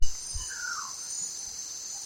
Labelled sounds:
Ocellated Poorwill (Nyctiphrynus ocellatus)
- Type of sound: call
- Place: Chile, South of SiksaTingni, Honduras
- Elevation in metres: 150
- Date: 2017-05-16 02:30